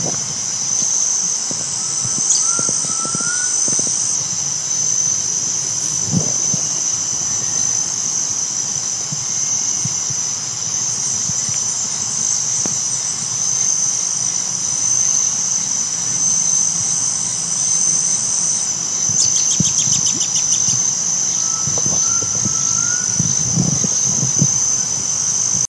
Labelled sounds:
Undulated Tinamou (Crypturellus undulatus)
- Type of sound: song
- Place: Reserva las Dalias, La Montañita, Caquetá, Colombia
- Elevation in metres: 360
- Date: 2015-03-14 18:00